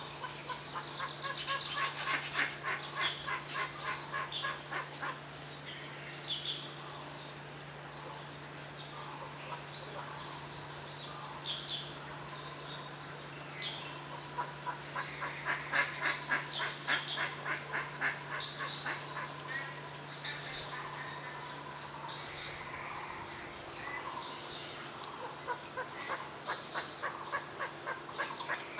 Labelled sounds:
Mallard (Anas platyrhynchos)
- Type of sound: call
- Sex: female
- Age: adult
- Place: Jiji Township, Nantou County, Taiwan Province, Taiwan
- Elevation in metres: 260
- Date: 2018-04-25 08:44
- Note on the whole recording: Call of a domestic type female individual